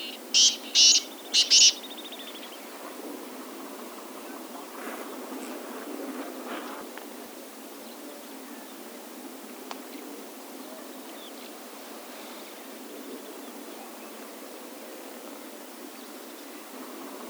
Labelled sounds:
Black Francolin (Francolinus francolinus)
- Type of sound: song